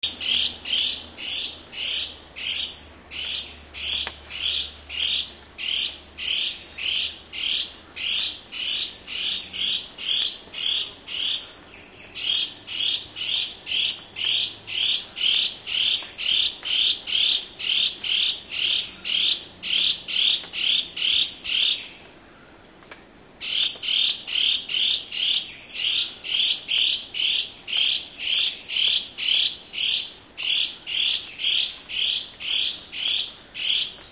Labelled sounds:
Temminck's Babbler (Pellorneum pyrrogenys)
- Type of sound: call
- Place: Mount Kinabalu, Sabah, Borneo, Malaysia